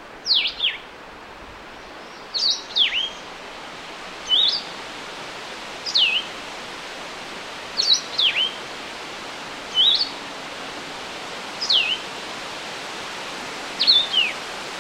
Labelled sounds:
Blue-headed Vireo (Vireo solitarius)
- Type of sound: song